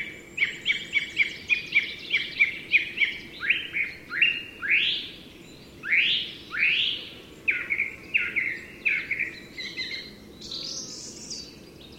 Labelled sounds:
Song Thrush (Turdus philomelos)
- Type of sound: song